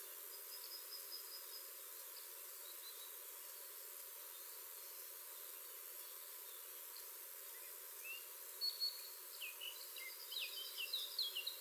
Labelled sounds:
Eurasian Blackcap (Sylvia atricapilla)
- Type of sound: song